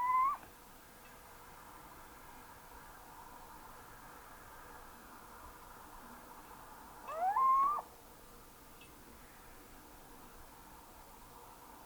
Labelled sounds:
Little Owl (Athene noctua)
- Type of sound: call